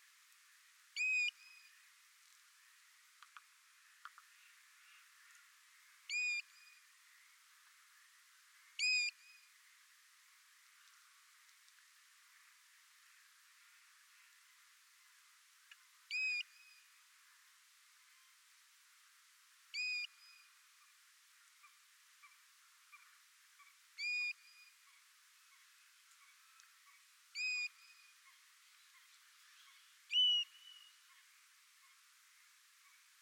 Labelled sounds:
European Golden Plover (Pluvialis apricaria)
- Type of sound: call